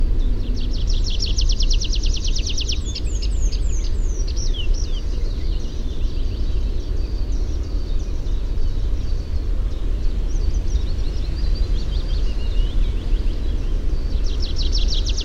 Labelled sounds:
Tree Pipit (Anthus trivialis)
- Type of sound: song
- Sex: male
- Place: Wassenaar, Wassenaar, Zuid-Holland, Netherlands
- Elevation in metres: 10
- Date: 2020-05-22 07:30